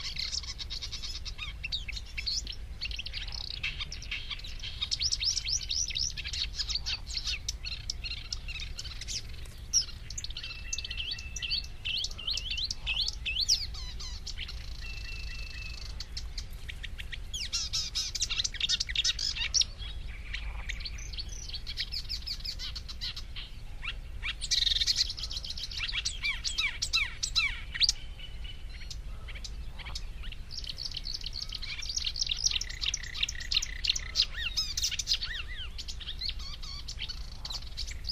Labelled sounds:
Marsh Warbler (Acrocephalus palustris)
- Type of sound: song